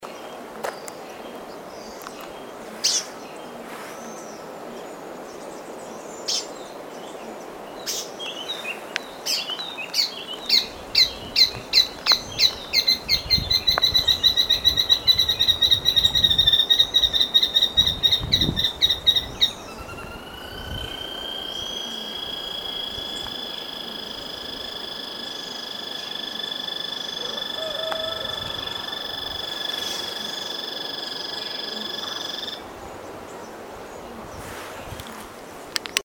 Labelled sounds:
Spillmann's Tapaculo (Scytalopus spillmanni)
- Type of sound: call, song
- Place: Planada de las Diglossas, Colombia
- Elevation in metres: 2000
- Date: 2021-01-17 11:00